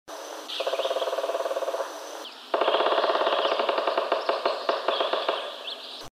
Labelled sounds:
Jamaican Woodpecker (Melanerpes radiolatus)
- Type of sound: drumming
- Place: Anchovy, Jamaica
- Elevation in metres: 30
- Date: 1996-04-06 10:00